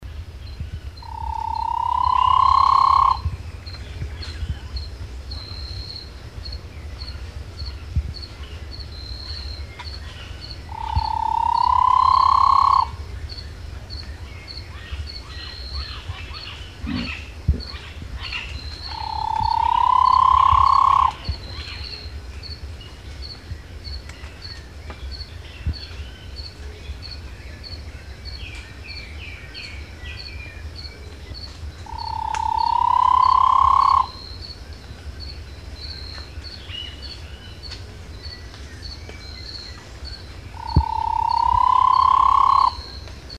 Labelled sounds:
White-breasted Tapaculo (Eleoscytalopus indigoticus)
- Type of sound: song
- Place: Bairro do Guaraú, Peruíbe, São Paulo State, Brazil
- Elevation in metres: 8
- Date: 2006-12-04 09:00